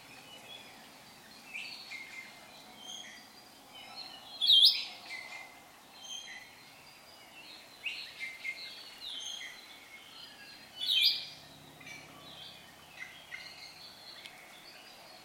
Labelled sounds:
Akiapolaau (Hemignathus wilsoni)
- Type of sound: call